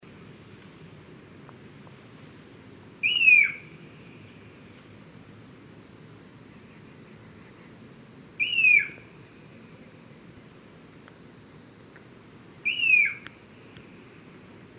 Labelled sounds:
Ocellated Tapaculo (Acropternis orthonyx)
- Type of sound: song
- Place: Pichincha: Pasochoa, Ecuador
- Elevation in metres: 3260
- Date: 1993-02-21 16:40